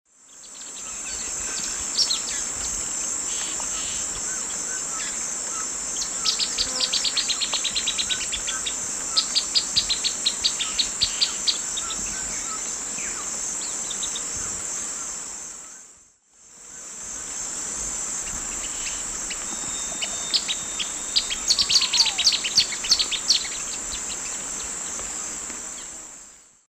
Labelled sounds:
River Tyrannulet (Serpophaga hypoleuca)
- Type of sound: song
- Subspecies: hypoleuca
- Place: Pastaza: Kapawi area, left bank Río Pastaza, Ecuador
- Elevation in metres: 250
- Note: Moore et al. 2013: Bird Sounds of Ecuador DVD 2 countersinging birds. Edited